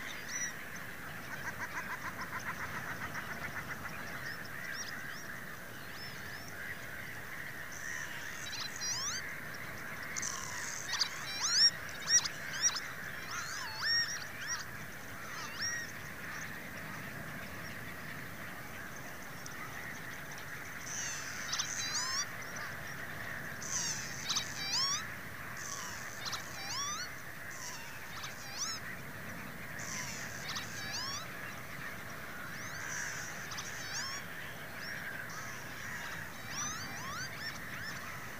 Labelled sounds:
Northern Lapwing (Vanellus vanellus)